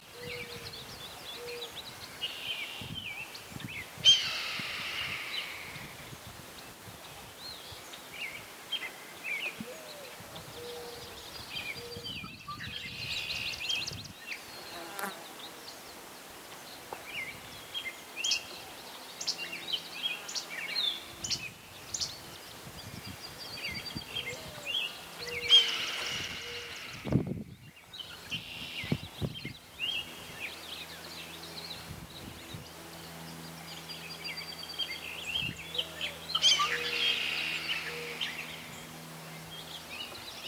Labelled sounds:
Red-tailed Hawk (Buteo jamaicensis)
- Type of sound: call
- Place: Cavan-Monaghan (near Fraserville), Peterborough County, Ontario, Canada
- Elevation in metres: 200
- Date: 2016-07-03 09:30
- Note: Calling from top of tree creekside. There were two birds. One took off and left this bird to give an OSPR like call. Then it switched to this traditional 'kyeeer' call